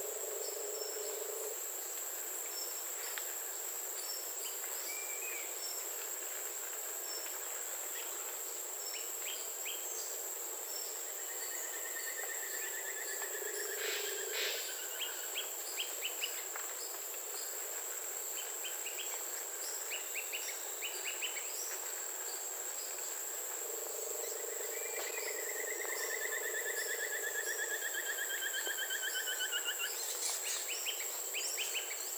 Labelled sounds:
Sooty-headed Tyrannulet (Phyllomyias griseiceps)
- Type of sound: daytime song